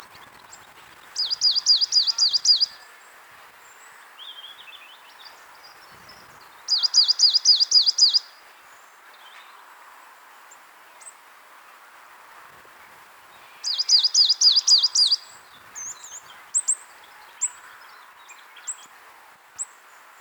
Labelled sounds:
Coal Tit (Periparus ater)
- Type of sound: call, song
- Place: Clare, Clare, Ireland
- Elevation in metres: 10
- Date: 2015-08-16 17:11